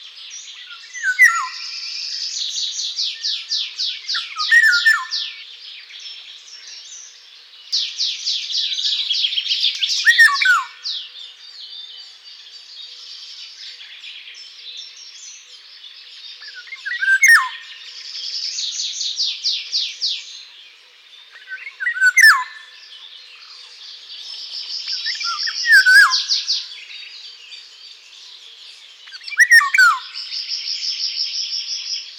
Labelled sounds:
Eurasian Golden Oriole (Oriolus oriolus)
- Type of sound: song